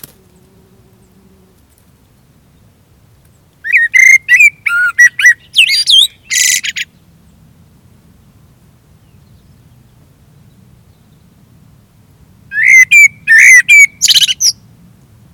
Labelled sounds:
Common Blackbird (Turdus merula)
- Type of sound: song